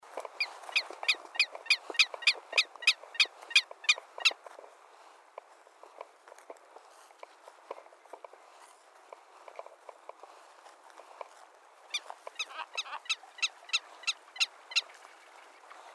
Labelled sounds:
Andean Lapwing (Vanellus resplendens)
- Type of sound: alarm call
- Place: La Paz Department, Bolivia
- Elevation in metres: 4000
- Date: 2008-09-20 08:30
- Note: Alarm calls to my presence (as I walked towards them) from a pair in marshy puna